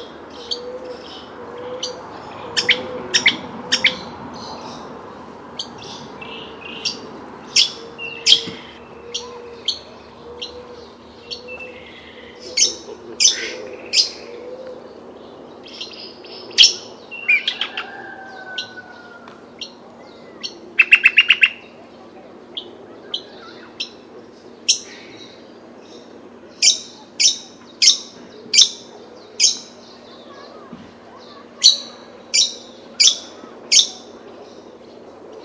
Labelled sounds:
Grey-eared Honeyeater (Lichmera incana)